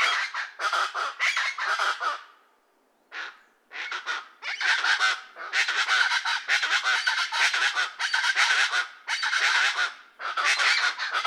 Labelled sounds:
Chaco Chachalaca (Ortalis canicollis)